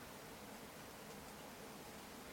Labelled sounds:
Spotted Crake (Porzana porzana)
- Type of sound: call, flight call, nocturnal flight call
- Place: Bidasoaldea (near Hondarribia), Gipuzkoa, Euskadi, Spain
- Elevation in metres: 10
- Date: 2021-09-20 03:00